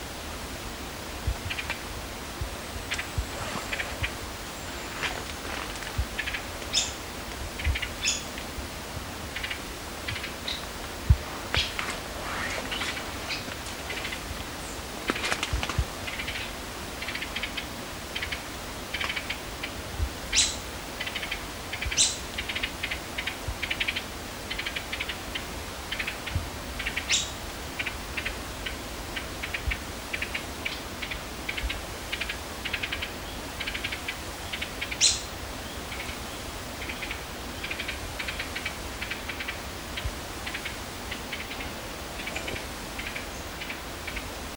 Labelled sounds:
Bar-winged Wood Wren (Henicorhina leucoptera)
- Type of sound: alarm call